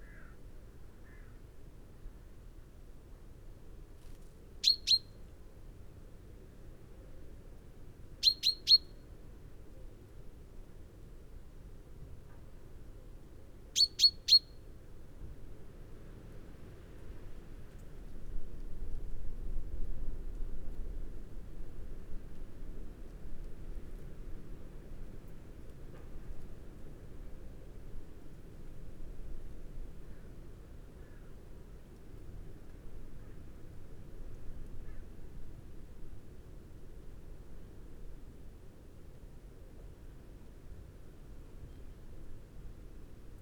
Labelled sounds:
Common Chaffinch (Fringilla coelebs)
- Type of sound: call